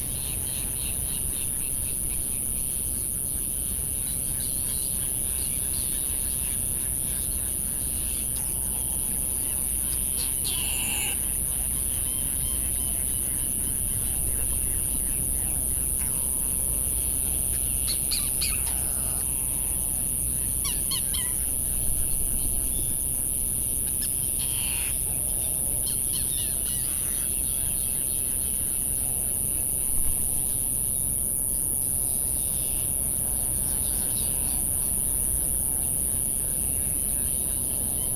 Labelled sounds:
Bonin Petrel (Pterodroma hypoleuca)